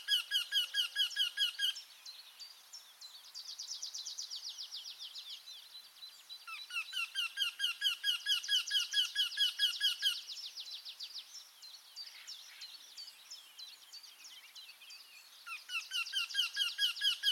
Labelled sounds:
Eurasian Wryneck (Jynx torquilla)
- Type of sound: song